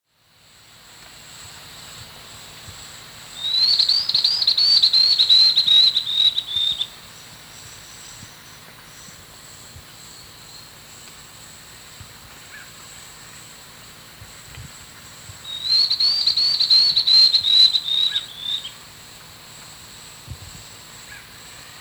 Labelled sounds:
Spotted Antbird (Hylophylax naevioides)
- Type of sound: song
- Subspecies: naevioides
- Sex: male
- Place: Esmeraldas: Río Mataje road, Ecuador
- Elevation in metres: 130